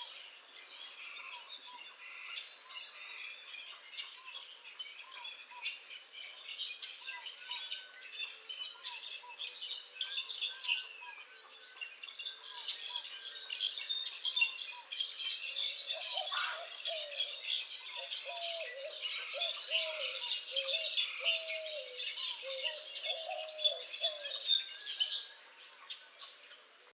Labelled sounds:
Brown-backed Solitaire (Myadestes occidentalis)
- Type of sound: song